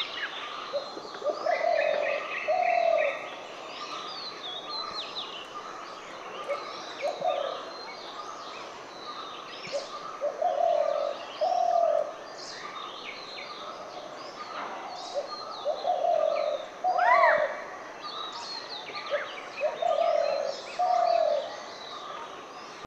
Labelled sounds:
Spotted Dove (Spilopelia chinensis)
- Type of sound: song